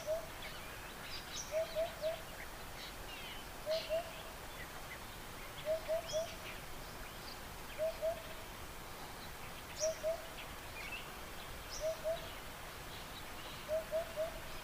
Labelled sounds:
Eurasian Hoopoe (Upupa epops)
- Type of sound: song